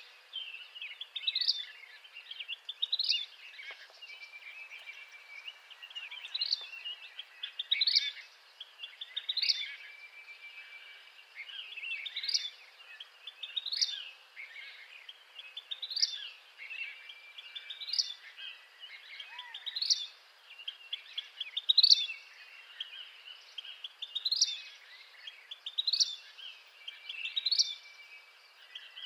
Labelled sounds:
Vermilion Flycatcher (Pyrocephalus obscurus)
- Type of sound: dawn song